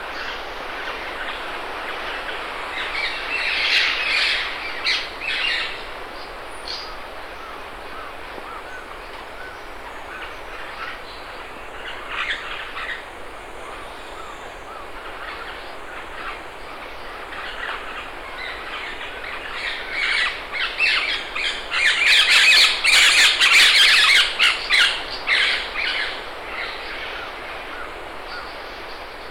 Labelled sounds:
Blood-eared Parakeet (Pyrrhura hoematotis)
- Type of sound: call
- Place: Yacambu NP, Lara, Venezuela
- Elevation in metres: 1300
- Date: 1997-03-09 07:00
- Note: ID certainty 100%. (Archiv. tape 54 side B track 43 seq. A)